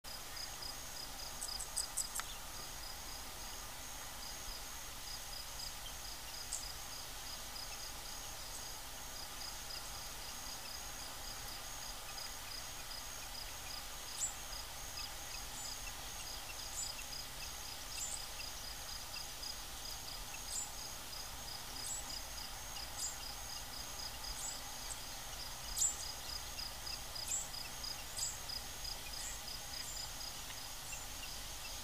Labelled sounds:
Yellow-crowned Bishop (Euplectes afer)
- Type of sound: call, song
- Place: brazo del este, sevilla, andalucía, Spain
- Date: 2016-09-25